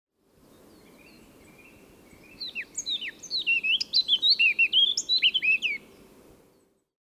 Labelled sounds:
Eurasian Blackcap (Sylvia atricapilla)
- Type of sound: song
- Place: Helgøya, Ringsaker, Hedmark, Norway
- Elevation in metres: 280
- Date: 2018-05-06 08:20